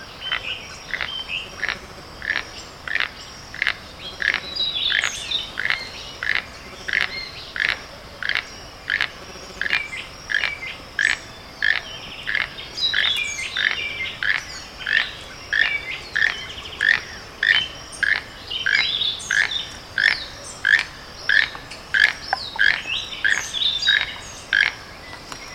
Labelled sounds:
Keel-billed Toucan (Ramphastos sulfuratus)
- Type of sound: song
- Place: near La Minca below RNA El Dorado, Sierra de Santa Marta, Magdalena, Colombia
- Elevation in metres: 800
- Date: 2016-04-03 09:00